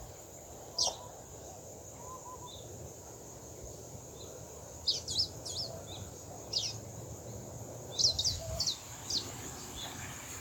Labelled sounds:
Red-headed Myzomela (Myzomela erythrocephala)
- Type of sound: song
- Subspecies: erythrocephala
- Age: adult
- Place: Moth Block (Casuarina Coastal Reserve Land Care Group) (near Tiwi), Darwin Municipality, Northern Territory, Australia
- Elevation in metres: 10
- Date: 2022-04-30 11:04